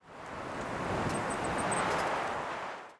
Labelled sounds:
Goldcrest (Regulus regulus)
- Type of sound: call
- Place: Raf Raf, Ghar El Melh, Gouvernorat de Bizerte, Tunisia
- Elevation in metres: 90
- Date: 2016-02-01 13:10